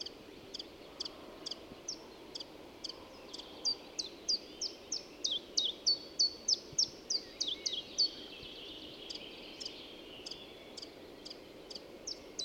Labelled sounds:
Common Chiffchaff (Phylloscopus collybita)
- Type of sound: song